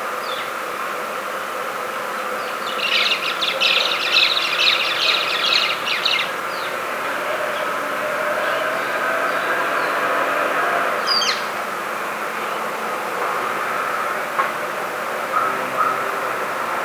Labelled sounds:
Social Flycatcher (Myiozetetes similis)